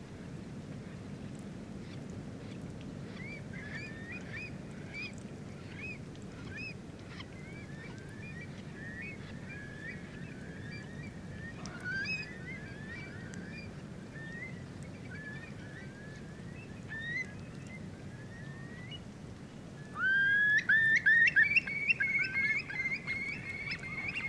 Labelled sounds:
Eurasian Curlew (Numenius arquata)
- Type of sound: flight call
- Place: Barleycove, County Cork, Ireland
- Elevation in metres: 0
- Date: 2022-11-16 07:00